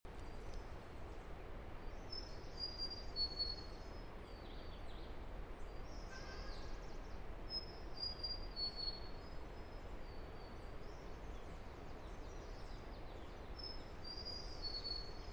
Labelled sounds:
Large-billed Leaf Warbler (Phylloscopus magnirostris)
- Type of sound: song
- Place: Hailuogou, Gongga Shan, Sichuan Sheng, China
- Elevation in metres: 2500
- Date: 2016-06-06 13:00